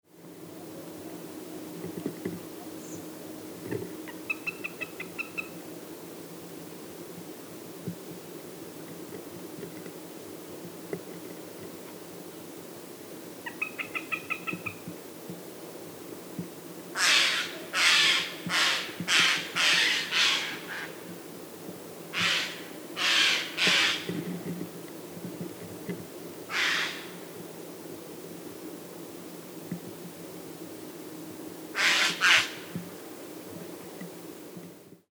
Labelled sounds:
Eurasian Jay (Garrulus glandarius)
- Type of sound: call
- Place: Middle Vistula, Warsaw, Poland
- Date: 2009-12-20 15:10
- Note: scare call of jay imitating goshawk